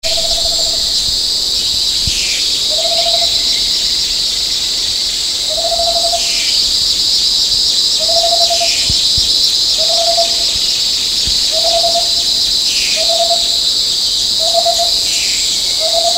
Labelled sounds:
Golden-whiskered Barbet (Psilopogon chrysopogon)
- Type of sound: song
- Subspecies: chrysopsis
- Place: Borneo Rainforest Lodge, Danum Valley, Sabah, Borneo, Malaysia
- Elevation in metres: 300
- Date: 2009-08-09